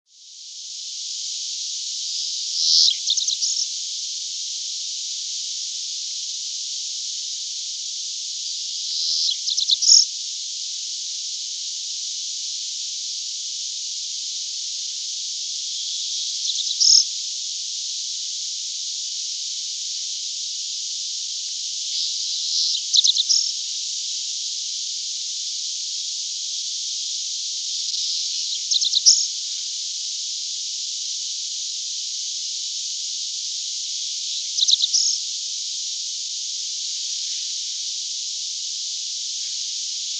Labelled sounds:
Short-billed Pipit (Anthus furcatus)
- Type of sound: song
- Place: Peninsula Valdes-Puerto Piramides, Chubut, Argentina
- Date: 2003-01-12